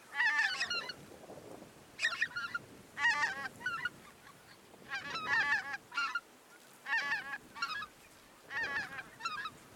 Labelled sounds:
Greater White-fronted Goose (Anser albifrons)
- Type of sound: flight call
- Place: Uitkerkse polders, West-Vlaanderen, Belgium
- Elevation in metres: 0
- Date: 2018-12-29 10:00
- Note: In a polder. Recorded: Two calling (ad and juv) in flight Recording equipment: Seenheizer M666 ZOOM H5